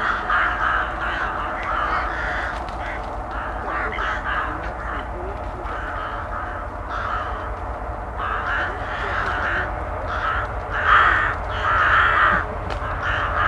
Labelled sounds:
Rook (Corvus frugilegus)
- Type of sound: call